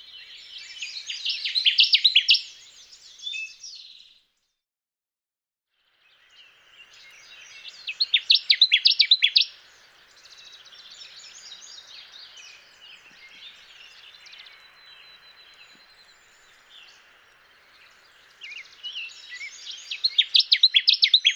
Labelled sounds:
Connecticut Warbler (Oporornis agilis)